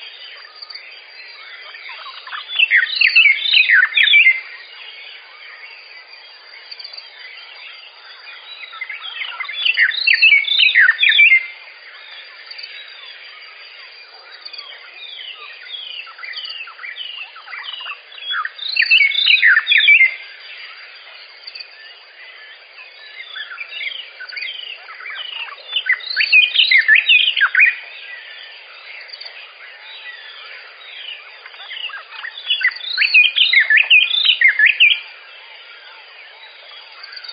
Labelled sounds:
White-browed Robin-Chat (Cossypha heuglini)